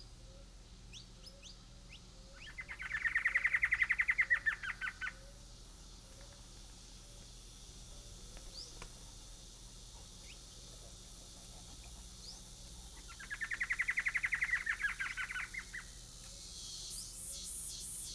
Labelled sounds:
Large-billed Antwren (Herpsilochmus longirostris)